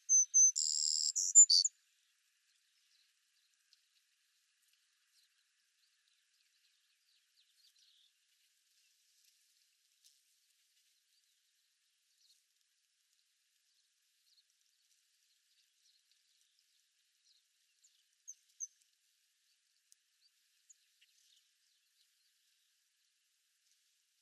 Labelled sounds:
Savannah Sparrow (Passerculus sandwichensis)
- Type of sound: song